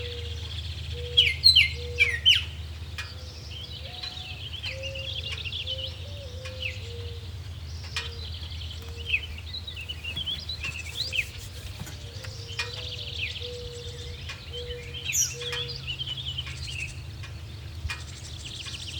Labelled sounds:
Baltimore Oriole (Icterus galbula)
- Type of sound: song